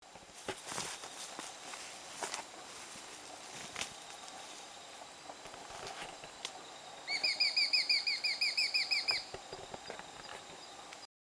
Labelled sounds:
Rufous-thighed Hawk (Accipiter erythronemius)
- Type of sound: song
- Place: Alrededores Paso Centurión, Cerro Largo, Brazil
- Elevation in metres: 70